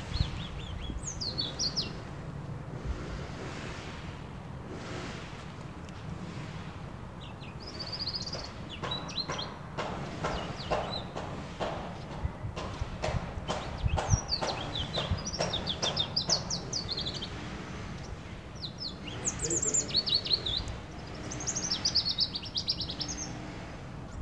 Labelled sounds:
Pallas's Leaf Warbler (Phylloscopus proregulus)
- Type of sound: song